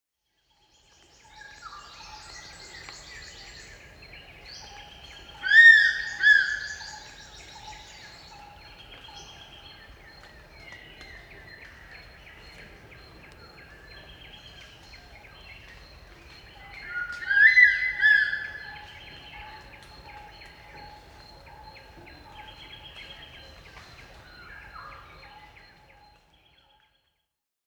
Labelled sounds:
Crested Serpent Eagle (Spilornis cheela)
- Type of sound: song
- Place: Bardiya National Park, Bardiya, Lumbini Province, Nepal
- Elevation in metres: 170
- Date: 2023-02-26 06:30